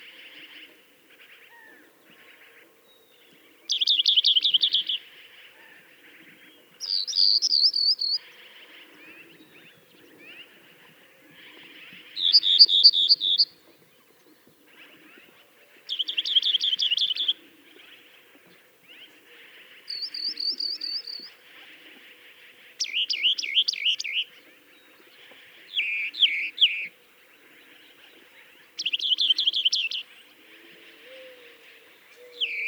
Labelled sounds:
Rock Wren (Salpinctes obsoletus)
- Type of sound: song